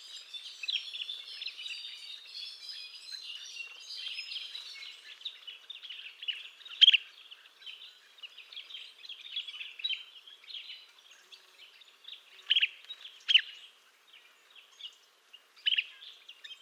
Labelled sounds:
Grey Silky-flycatcher (Ptiliogonys cinereus)
- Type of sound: call